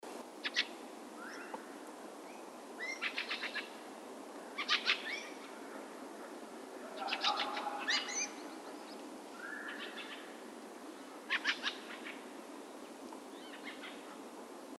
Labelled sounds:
Fieldfare (Turdus pilaris)
- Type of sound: call
- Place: Augsburg, Haunstetten-Ost, Siebentischwald, Germany
- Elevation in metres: 500
- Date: 2015-10-17 10:00
- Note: " scolding " ---in mixed forest-